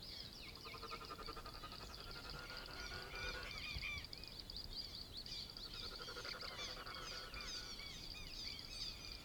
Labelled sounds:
South American Snipe (Gallinago paraguaiae)
- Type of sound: flight call
- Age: adult
- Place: Cañada de las Ovejas, Colón, Entre Ríos, Argentina
- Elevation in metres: 30
- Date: 2022-10-01 07:30